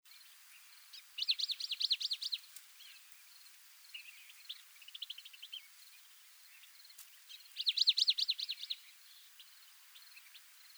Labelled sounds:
Canyon Towhee (Melozone fusca)
- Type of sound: song
- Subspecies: mesoleuca
- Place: Portal, Arizona, United States
- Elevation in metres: 1400
- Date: 2011-06-27 04:53
- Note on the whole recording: seems to be warming up at dawn; Individual No 1, 1st cut